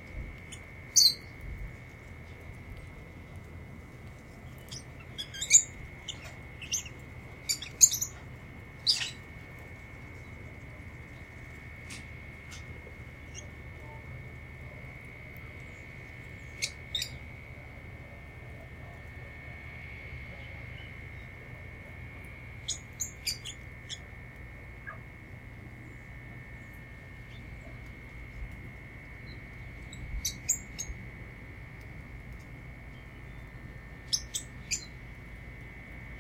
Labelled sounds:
Rosy-faced Lovebird (Agapornis roseicollis)
- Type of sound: call